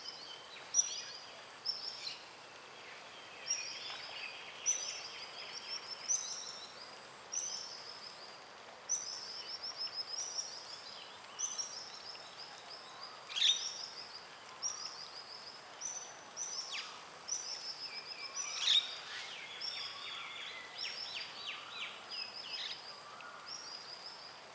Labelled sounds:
Common Sandpiper (Actitis hypoleucos)
- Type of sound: call
- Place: Jurong Lake Gardens, Singapore
- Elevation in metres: 10
- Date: 2022-10-24 08:00